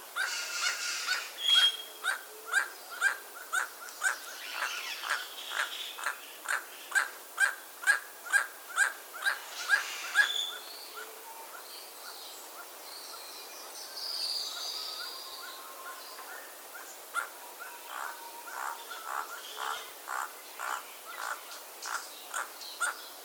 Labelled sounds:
Blue-throated Toucanet (Aulacorhynchus caeruleogularis)
- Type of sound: song